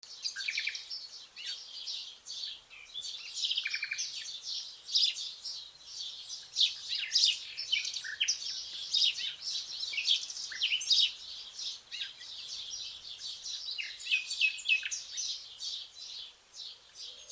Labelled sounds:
House Sparrow (Passer domesticus)
- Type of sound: alarm call, begging call, call, flight call
- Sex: female, male
- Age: juvenile
- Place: cerca del pantano de la minilla, sevilla, andalucía, Spain
- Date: 2016-06-02
- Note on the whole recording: Parte 19 de 31. Una jornada en una colonia de cría de gorrión común ubicada en el puente que cruza un pequeño arroyo en el campo cerca de una explotación de ganado vacuno. Junto a los gorriones se oyen en segundo plano las especies forestales que comparten este hábitat y también el macho residente de ruiseñor común que vive en la orilla del este arroyo. De vez en cuándo algún depredador hace que todas las aves de la zona prorrumpan en llamadas de alarma. Algún mugido esporádico denota la cercanía de las vacas de esta explotación